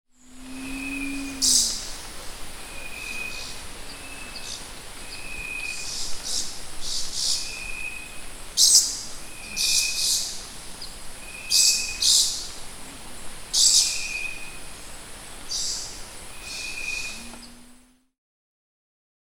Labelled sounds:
Cardinal Lory (Pseudeos cardinalis)
- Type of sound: call, flight call
- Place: New Georgia Group, Western Province, Solomon Islands
- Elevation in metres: 20
- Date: 2017-11-08 08:00
- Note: Ubiquitous. Reasonably tall secondary forest in an area cut by Levers Pacific in the 1960s; overall diversity + the presence of a few hornbills disturbed by more recent clearcuts on Vella Lavella suggests a decent habitat patch for its size